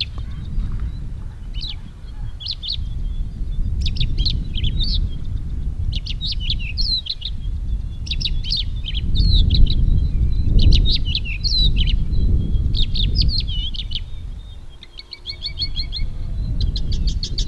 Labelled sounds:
Melodious Lark (Mirafra cheniana)